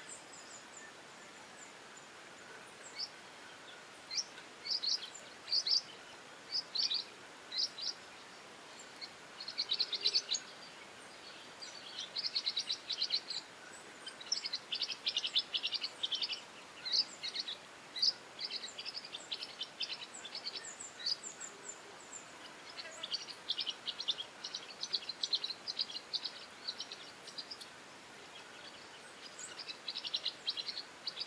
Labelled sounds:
Cobalt-rumped Parrotlet (Forpus xanthopterygius)
- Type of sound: song